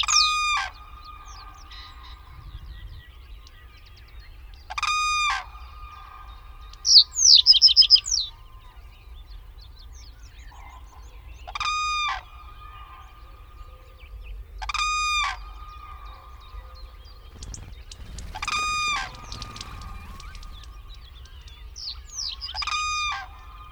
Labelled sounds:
Common Reed Bunting (Emberiza schoeniclus)
- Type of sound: song